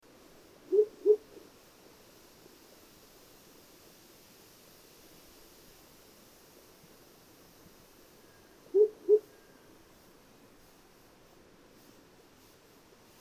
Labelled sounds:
Lesson's Motmot (Momotus lessonii)
- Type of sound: song
- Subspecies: lessonii
- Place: Estación Biológica Las Cruces, San Vito de Coto Brus, Puntarenas, Costa Rica
- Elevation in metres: 1300
- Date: 2011-02-08 08:20